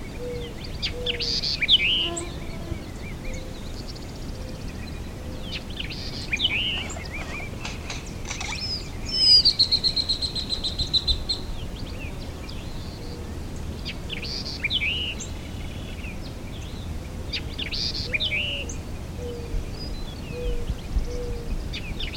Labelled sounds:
White-eyed Vireo (Vireo griseus)
- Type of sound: song